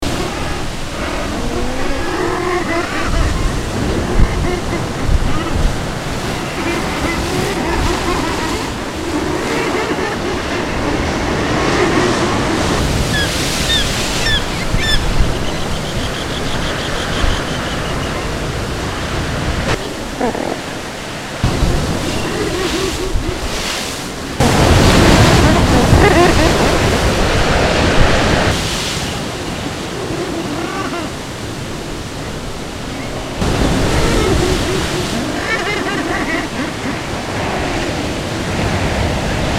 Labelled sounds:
Thick-billed Murre (Uria lomvia)
- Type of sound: call
- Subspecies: arra
- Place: St. Paul Island, Pribilof's, Alaska, United States
- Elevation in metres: 100
- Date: 2015-05-25 10:38
- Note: On a cliff face. Many breaking wave sounds removed